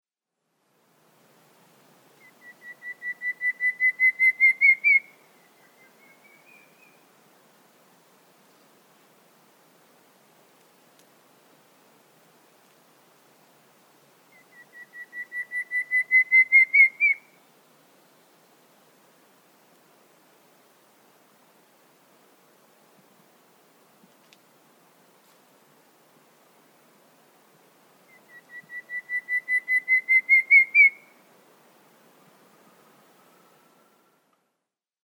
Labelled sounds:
Speckle-breasted Antpitta (Cryptopezus nattereri)
- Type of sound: song
- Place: São José dos Campos-São Paulo, Brazil
- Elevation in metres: 1
- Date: 2011-04-05 11:00